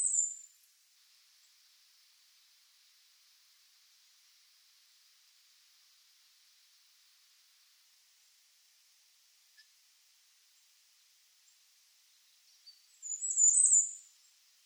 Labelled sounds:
Bay-breasted Warbler (Setophaga castanea)
- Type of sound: song